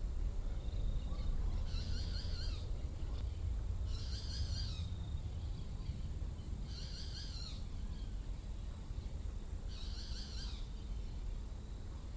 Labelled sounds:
Boat-billed Flycatcher (Megarynchus pitangua)
- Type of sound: song